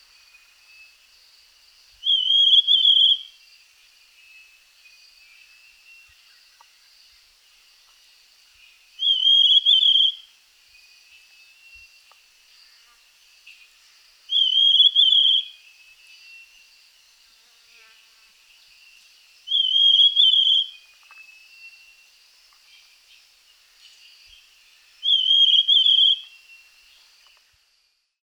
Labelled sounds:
Grey Tit-Flycatcher (Myioparus plumbeus)
- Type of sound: song